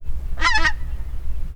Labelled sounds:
Greater White-fronted Goose (Anser albifrons)
- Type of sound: flight call
- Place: Groß-Gerau (near Trebur), Darmstadt, Hessen, Germany
- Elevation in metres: 90
- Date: 2022-01-23 15:30